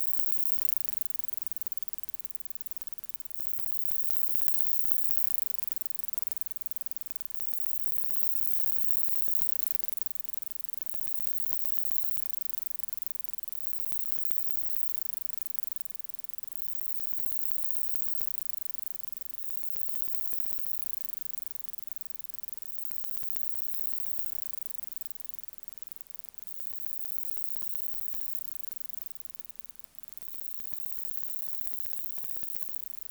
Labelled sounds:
Eurasian meadow katydid (Conocephalus dorsalis)
- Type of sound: calling song
- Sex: male
- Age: adult
- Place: Elmpter Bruch, Germany
- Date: 1993-09-06
- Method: studio recording
- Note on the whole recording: Calling song, 20°C, 1m, roep, in kooitje onder lamp, setting:5